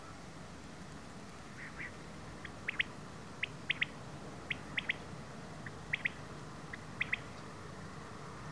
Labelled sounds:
Common Quail (Coturnix coturnix)
- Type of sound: nocturnal flight call
- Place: Hachmühlen, Niedersachsen, Germany
- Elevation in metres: 110
- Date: 2021-06-12 02:18